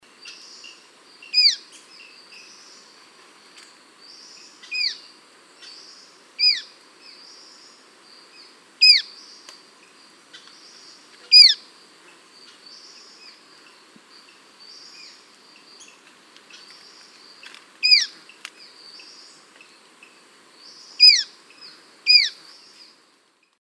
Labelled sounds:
Silvery-flanked Antwren (Myrmotherula luctuosa)
- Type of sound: call
- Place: Reserva Natural da Vale - Linhares, Espirito Santo, Brazil
- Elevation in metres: 40
- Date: 2004-03-13 08:20
- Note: Humid forest. Female plumaged bird. This is Call A in our DVD-ROM 'Birds of Brazil'